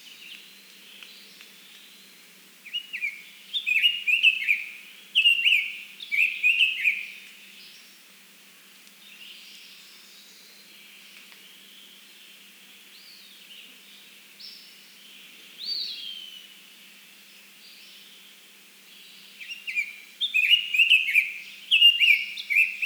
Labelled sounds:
Summer Tanager (Piranga rubra)
- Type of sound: song